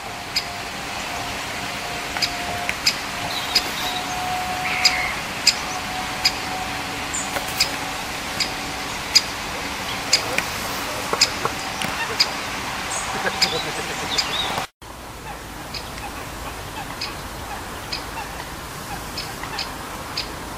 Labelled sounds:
Great Spotted Woodpecker (Dendrocopos major)
- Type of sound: call
- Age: adult
- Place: Arrondissement de Tournai-Mouscron (near Comines-Warneton), Hainaut, Wallonia, Belgium
- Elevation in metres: 20
- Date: 2015-10-18 10:00